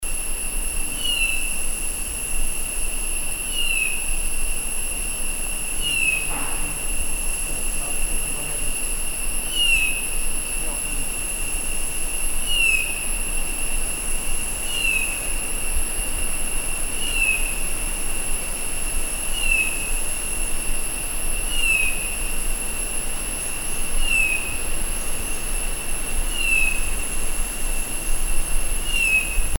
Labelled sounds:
Black-bibbed Cicadabird (Edolisoma mindanense)
- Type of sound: call
- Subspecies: ripleyi
- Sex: male
- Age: adult
- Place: PICOP, Bislig, Surigao del Sur, Philippines
- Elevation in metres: 155
- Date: 2011-04-02 14:00